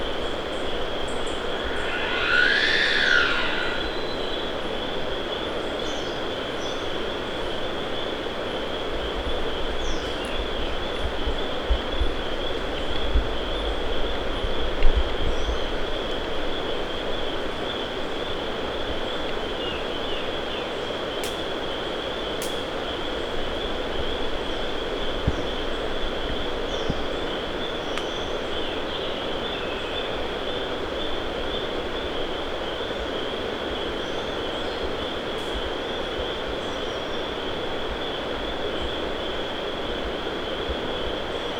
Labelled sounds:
Wattled Guan (Aburria aburri)
- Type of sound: song
- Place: Pereira, Risaralda, el cedral, Cuenca del Rio Otun, Colombia
- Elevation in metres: 2100
- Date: 2024-02-25 09:30